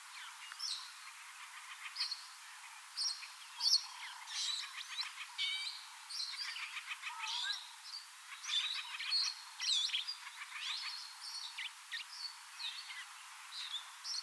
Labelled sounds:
Meyer's Parrot (Poicephalus meyeri)
- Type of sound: call
- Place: Ngorongoro, Arusha Region, Tanzania
- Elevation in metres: 1100
- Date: 2018-06-13 10:00